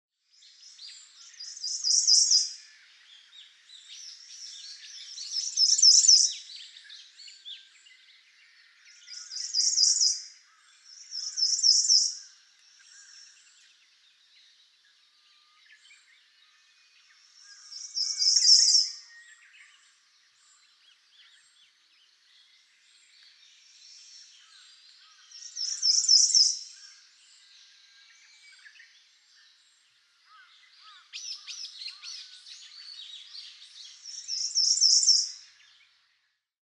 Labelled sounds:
Ijima's Leaf Warbler (Phylloscopus ijimae)
- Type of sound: song
- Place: Tairo-Ike, Miyakejima, Japan
- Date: 2015-05-22 7:00